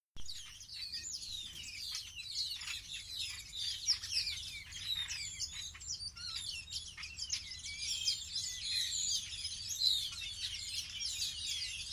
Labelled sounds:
Greyish Baywing (Agelaioides badius)
- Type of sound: song
- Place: Departamento de Canelones, Uruguay
- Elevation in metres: 20
- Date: 2018-08-03 17:30